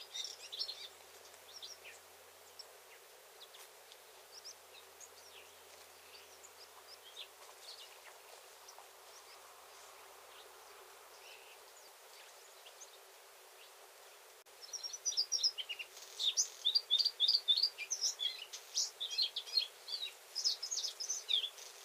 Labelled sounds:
Bluethroat (Luscinia svecica)
- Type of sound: subsong